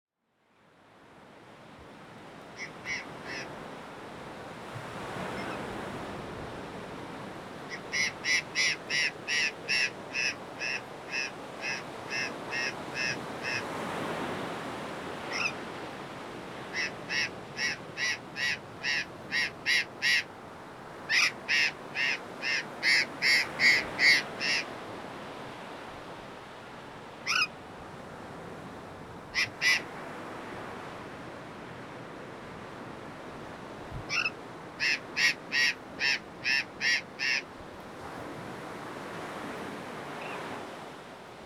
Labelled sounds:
Burrowing Parrot (Cyanoliseus patagonus)
- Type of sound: alarm call, call
- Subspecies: patagonus
- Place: Ruta Provincial 11 S/N (near El Marquesado), General Pueyrredón, Provincia de Buenos Aires, Argentina
- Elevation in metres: 0
- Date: 2022-11-10 12:30
- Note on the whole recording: Habitat: Playa Escondida, a Orillas de Los Acantilados de Mar del Plata - Argentina. Behavior: It was a family group of Burrowing Parrots emitting alert sounds due to the proximity of our steps to the shores of the beach in Los Acantilados in Mar del Plata. Amount: 4 o 5 burrowing parrots